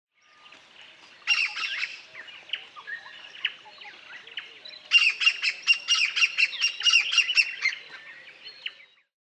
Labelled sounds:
Crested Francolin (Ortygornis sephaena)